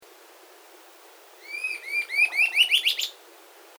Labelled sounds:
Red-billed Scythebill (Campylorhamphus trochilirostris)
- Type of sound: song
- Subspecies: major
- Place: Patu, Rio Grande do Norte, Brazil
- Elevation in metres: 500
- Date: 2019-05-25 09:01